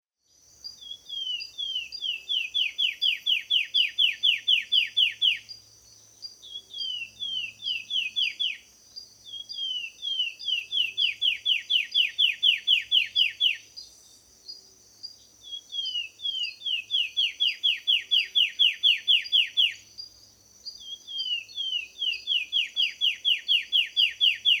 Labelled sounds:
Riverbank Warbler (Myiothlypis rivularis)
- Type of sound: drumming, song
- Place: Ubatuba, SP. Folha Seca, Brazil
- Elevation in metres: 10
- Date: 2010-12-29 08:00